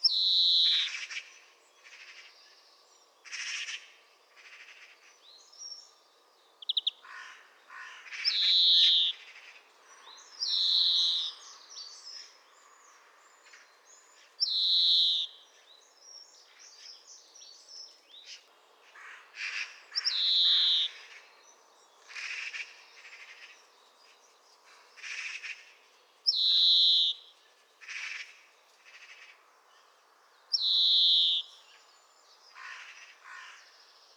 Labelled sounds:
European Greenfinch (Chloris chloris)
- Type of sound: song